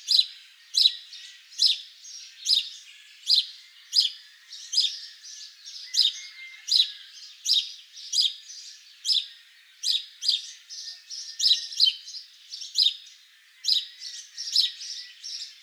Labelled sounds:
House Sparrow (Passer domesticus)
- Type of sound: call